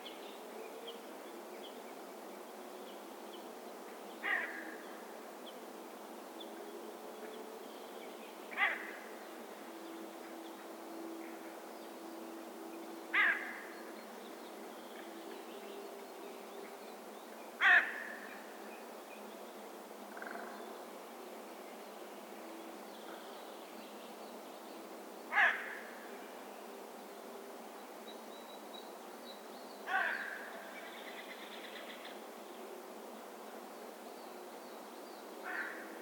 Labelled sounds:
Carrion Crow (Corvus corone)
- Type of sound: call